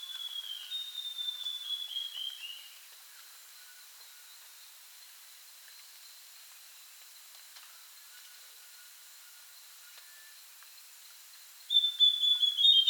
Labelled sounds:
Southern Chestnut-tailed Antbird (Sciaphylax hemimelaena)